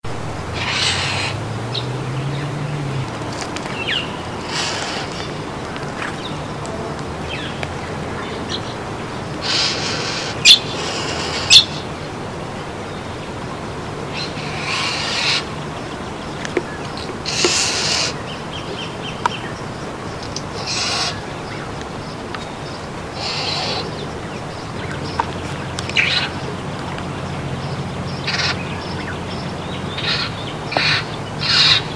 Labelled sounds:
Great Bowerbird (Chlamydera nuchalis)
- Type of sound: call
- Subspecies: orientalis
- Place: Ingham, Hinchinbrook Shire, Queensland, Australia
- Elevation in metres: 20
- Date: 2014-12-10 07:30
- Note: A male at its bower under some bushes at the entrance of wetlands reserve, close to a road